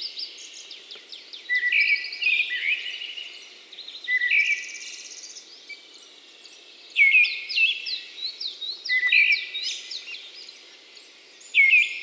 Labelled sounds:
Eyebrowed Thrush (Turdus obscurus)
- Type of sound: song